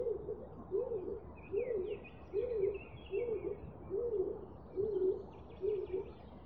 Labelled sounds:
Stock Dove (Columba oenas)
- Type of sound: song
- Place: Klokočevik, Općina Garčin, Brodsko-posavska županija, Croatia
- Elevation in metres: 160
- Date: 2021-04-30 08:00
- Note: low pass filter